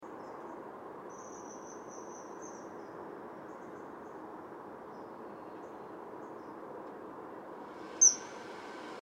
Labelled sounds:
Common Kingfisher (Alcedo atthis)
- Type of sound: call
- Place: Thames View Hill, Chafford Hundred, United Kingdom
- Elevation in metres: 30
- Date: 2017-10-08 07:00
- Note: You hear the build up of calls and then final call as it passes over the mic